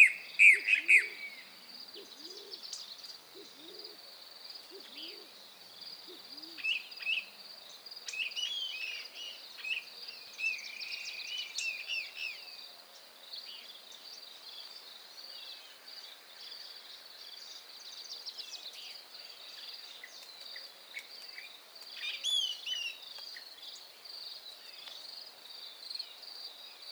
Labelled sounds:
Dusky-capped Flycatcher (Myiarchus tuberculifer)
- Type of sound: call